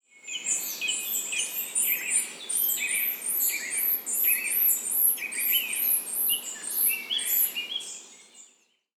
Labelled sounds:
Eurasian Blue Tit (Cyanistes caeruleus)
- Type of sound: display call
- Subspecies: raddei
- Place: Ziarat, Golestan Province, Iran
- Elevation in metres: 1200
- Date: 2022-04-27 13:10